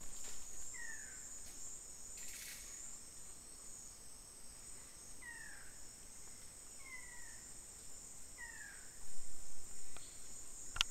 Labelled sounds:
Plain-winged Antshrike (Thamnophilus schistaceus)
- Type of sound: call
- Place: Ocaya, Orellana, Ecuador
- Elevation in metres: 220
- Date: 2014-07-27 11:30